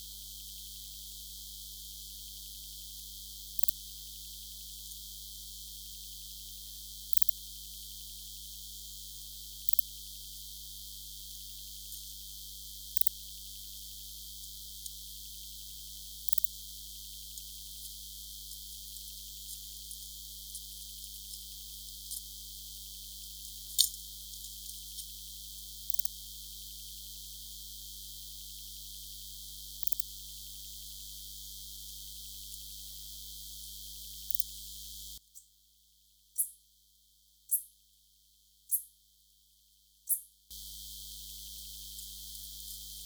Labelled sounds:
Dodecanese Bright Bush-cricket (Poecilimon deplanatus)
- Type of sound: calling song